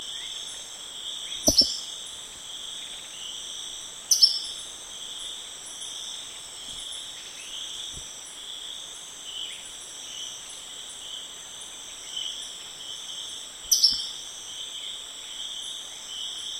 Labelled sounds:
Painted Tody-Flycatcher (Todirostrum pictum)
- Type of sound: song
- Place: Kourou, piste de la Montagne Plomb, French Guiana
- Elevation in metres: 10
- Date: 2019-04-30 10:30